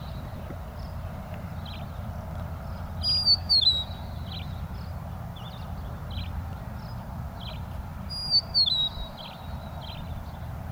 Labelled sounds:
Rufous-naped Lark (Mirafra africana)
- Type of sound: song